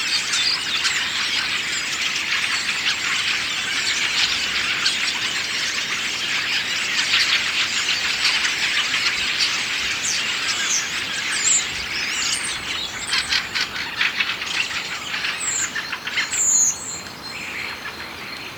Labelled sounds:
Fieldfare (Turdus pilaris)